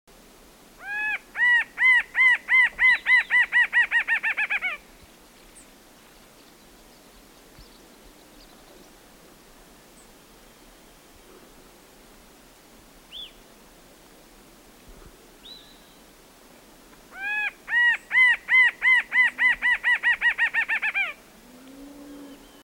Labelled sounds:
Rufous-capped Antshrike (Thamnophilus ruficapillus)
- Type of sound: song
- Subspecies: jaczewskii
- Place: road to Balsas just above Leimebamba, Amazonas, Peru
- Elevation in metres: 2200